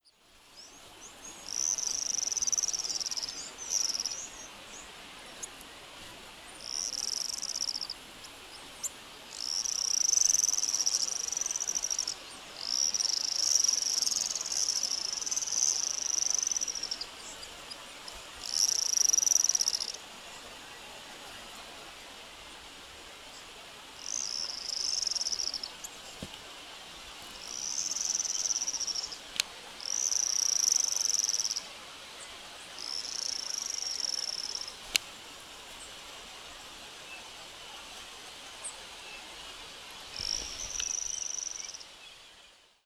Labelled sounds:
White-tipped Swift (Aeronautes montivagus)
- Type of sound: flight call
- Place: El Silencio-El Rancho, Cañón del Combeima, Ibagué, Tolima, Colombia
- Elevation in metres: 2660
- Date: 2016-03-19 10:42